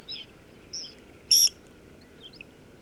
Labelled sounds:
Whiskered Tern (Chlidonias hybrida)
- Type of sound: flight call
- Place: Quriyat, Muscat Governorate, Oman
- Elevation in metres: 10
- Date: 2018-11-10 09:30